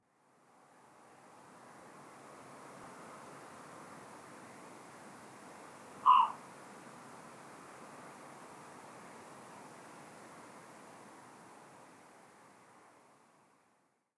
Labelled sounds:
Eurasian Bittern (Botaurus stellaris)
- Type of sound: aberrant, flight call, nocturnal flight call
- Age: adult
- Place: Ida Gerhard, Netherlands
- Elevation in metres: 10
- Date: 2021-06-10 00:34
- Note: not the usual type of call